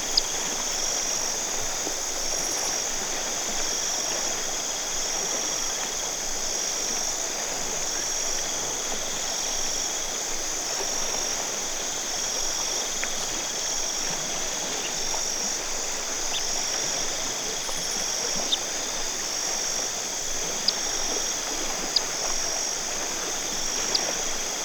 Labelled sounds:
Ladder-tailed Nightjar (Hydropsalis climacocerca)